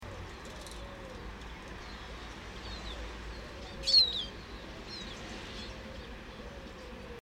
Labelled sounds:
Eurasian Siskin (Spinus spinus)
- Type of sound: call, flight call
- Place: Premià de Mar, Spain
- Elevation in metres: 0
- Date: 2020-12-15 06:30